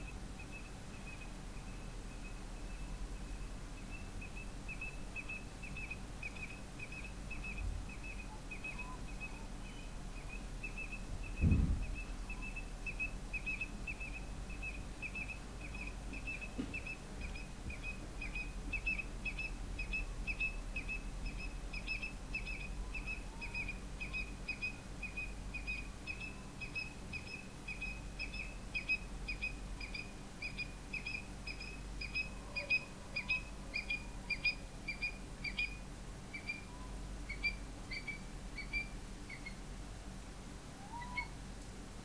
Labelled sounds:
Eurasian Stone-curlew (Burhinus oedicnemus)